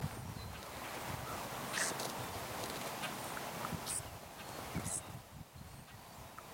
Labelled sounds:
Savannah Sparrow (Passerculus sandwichensis)
- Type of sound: song
- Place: Selwyn (near Peterborough), Peterborough County, Ontario, Canada
- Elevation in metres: 280
- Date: 2015-06-28 18:00
- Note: Two Savannah Sparrows engaged in tussle at roadside Orange Corners. May also be Bobolink calling in background